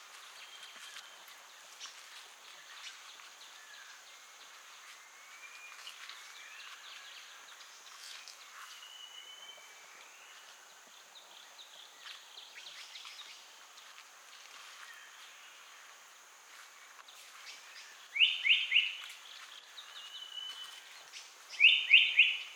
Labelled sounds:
Dusky Long-tailed Cuckoo (Cercococcyx mechowi)